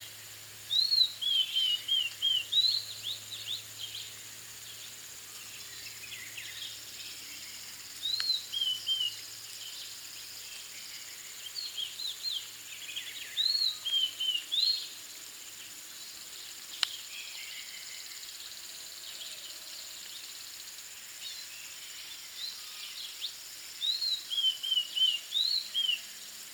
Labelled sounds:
Masked Gnatcatcher (Polioptila dumicola)
- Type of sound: song
- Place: Rosário Oeste, Mato Grosso, Brazil
- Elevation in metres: 200
- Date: 2013-11-24 08:36